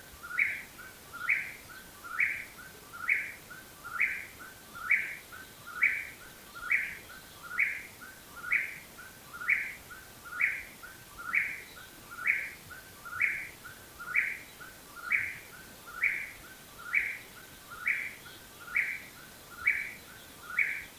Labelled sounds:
Eastern Whip-poor-will (Antrostomus vociferus)
- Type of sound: song